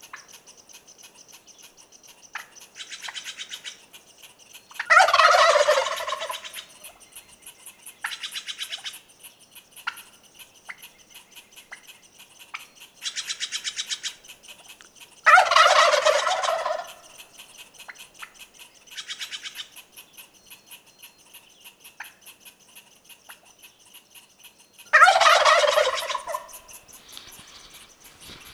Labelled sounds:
Wild Turkey (Meleagris gallopavo)